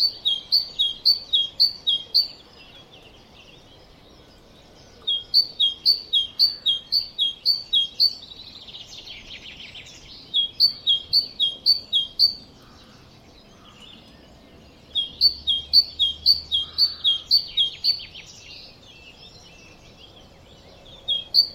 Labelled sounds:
Great Tit (Parus major)
- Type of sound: song